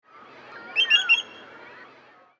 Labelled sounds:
Greater Yellowlegs (Tringa melanoleuca)
- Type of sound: call
- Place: Westchester Lagoon, Anchorage, Alaska, United States
- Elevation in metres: 0
- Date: 2017-06-18 14:37